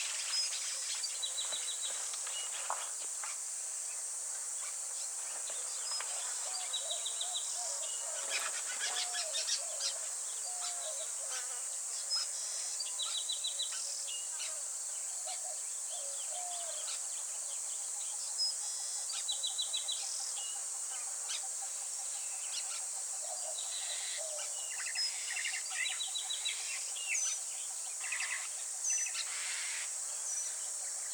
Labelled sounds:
Canyon Towhee (Melozone fusca)
- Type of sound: call